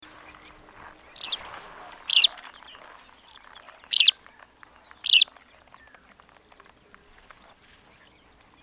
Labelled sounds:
Tawny Pipit (Anthus campestris)
- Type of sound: call
- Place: Aledeghe WIldlife Reserve, Ethiopia
- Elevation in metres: 800
- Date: 2014-12-26 08:00
- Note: calls from a bird flushing at close range off of an open, overgrazed plain